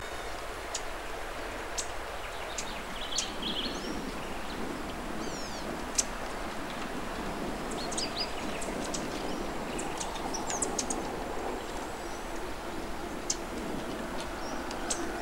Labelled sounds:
Hooded Tanager (Nemosia pileata)
- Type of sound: call
- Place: West of Jeremoabo, Bahia, Brazil
- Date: 2004-01-24 17:00
- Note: ID certainty 100%. (Archiv. tape 301 side A track 5 seq. A)